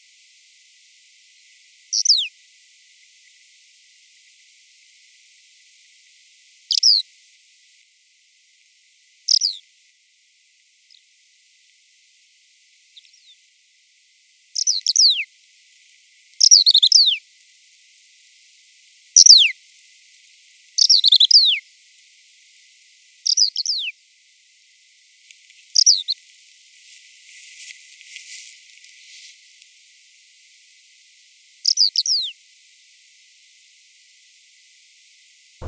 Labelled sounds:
Eurasian Skylark (Alauda arvensis)